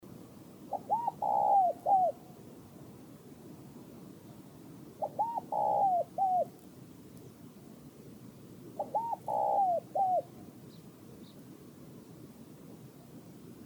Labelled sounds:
Spotted Dove (Spilopelia chinensis)
- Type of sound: song
- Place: 浙江, China
- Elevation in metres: 3
- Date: 2024-02-18 9:16
- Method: in net